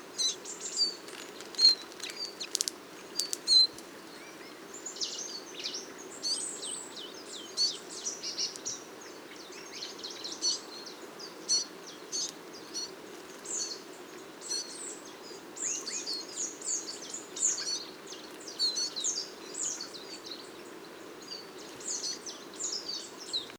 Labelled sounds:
Willow Warbler (Phylloscopus trochilus)
- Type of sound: call
- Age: juvenile
- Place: Garmisch-Partenkirchen (near Murnau am Staffelsee), Upper Bavaria, Bavaria, Germany
- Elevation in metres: 700
- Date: 2014-07-20 07:00